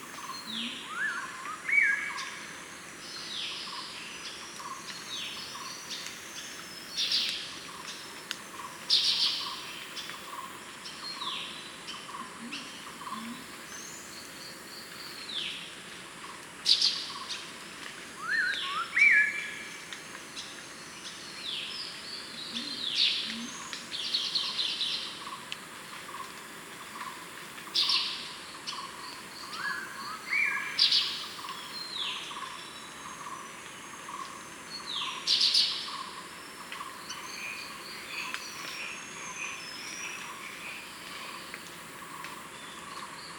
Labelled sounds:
Sultan Tit (Melanochlora sultanea)
- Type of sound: call